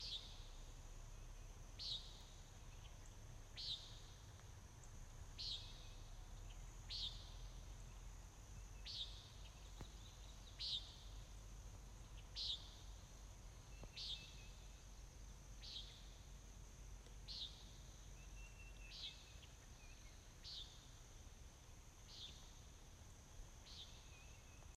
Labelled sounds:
Common Nighthawk (Chordeiles minor)
- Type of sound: call
- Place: Horse Creek WMA, Telfair County, Georgia, United States
- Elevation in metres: 50
- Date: 2018-06-14 19:00